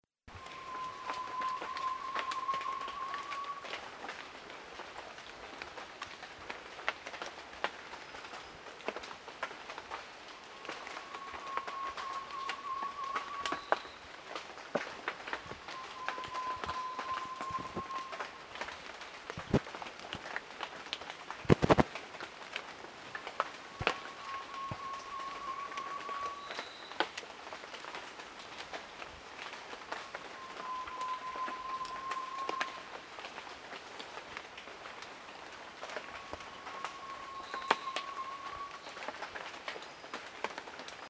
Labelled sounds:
Tepui Antpitta (Myrmothera simplex)
- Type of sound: song
- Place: Uiramutã, State of Roraima, Brazil
- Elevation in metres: 1600
- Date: 2019-12-15 07:00